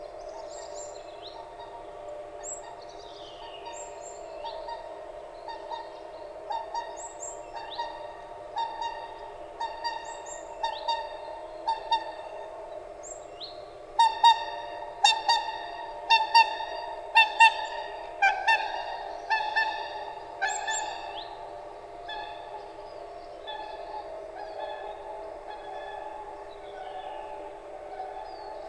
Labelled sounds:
Common Crane (Grus grus)
- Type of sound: flight call, nocturnal flight call
- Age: adult
- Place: ROKUA, Kajaani, Pohjois-Pohjanmaa, Finland
- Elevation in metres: 140
- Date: 2023-05-14 04:00
- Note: recorded during night , MIC ATTACHED TO CAR WINDOW